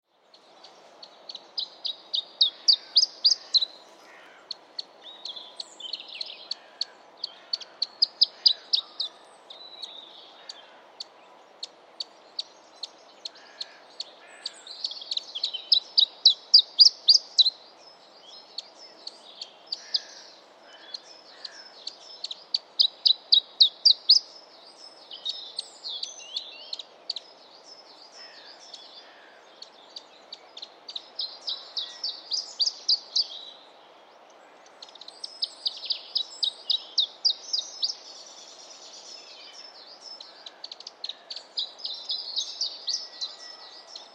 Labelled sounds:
Iberian Chiffchaff (Phylloscopus ibericus)
- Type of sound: subsong
- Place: Sisalde, Ames, A Coruña, Galicia, Spain
- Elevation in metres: 30
- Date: 2022-03-07 17:00